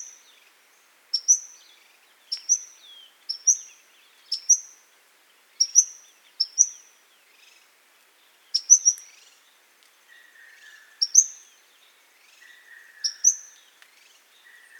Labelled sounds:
Yellow-throated Woodland Warbler (Phylloscopus ruficapilla)
- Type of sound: song